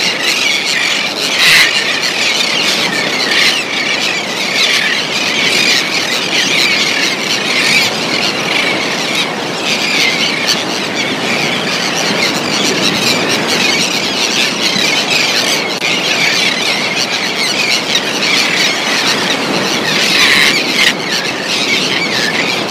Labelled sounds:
Cabot's Tern (Thalasseus acuflavidus)